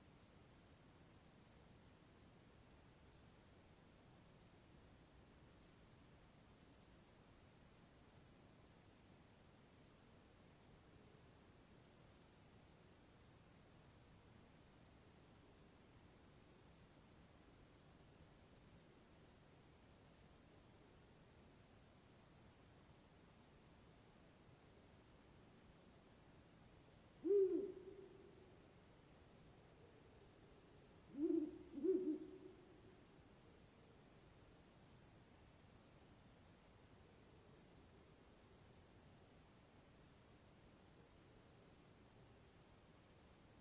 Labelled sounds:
Ural Owl (Strix uralensis)
- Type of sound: song